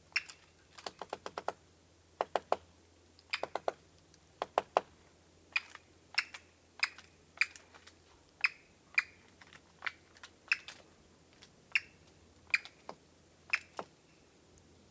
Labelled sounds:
Black-backed Woodpecker (Picoides arcticus)